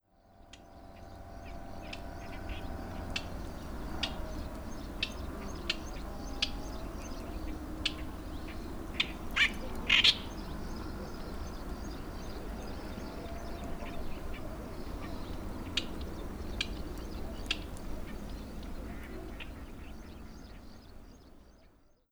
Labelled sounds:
Clamorous Reed Warbler (Acrocephalus stentoreus)
- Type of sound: call
- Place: Emek HaMayanot (near Kfar Ruppin), Yizrael, North District, Israel
- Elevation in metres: -290
- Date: 2023-01-20 09:00